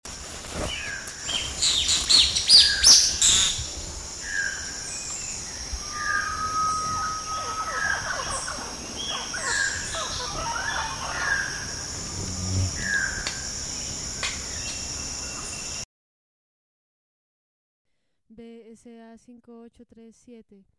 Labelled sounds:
Golden-headed Manakin (Ceratopipra erythrocephala)
- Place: PNN Chiribiquete, cunaré- Amú, Colombia
- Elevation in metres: 350
- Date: 2001-01-02